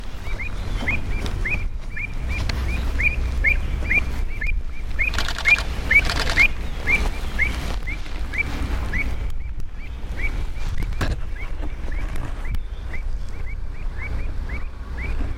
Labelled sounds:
Pied Avocet (Recurvirostra avosetta)
- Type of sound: flight call
- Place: Arrondissement Brugge (near Knokke-Heist), West Flanders, Flanders, Belgium
- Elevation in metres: 0
- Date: 2022-05-22 10:00